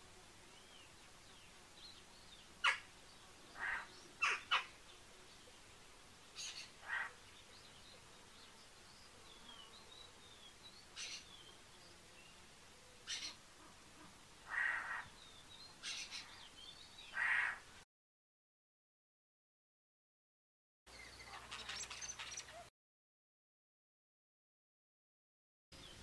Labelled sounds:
Eurasian Hoopoe (Upupa epops)
- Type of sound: call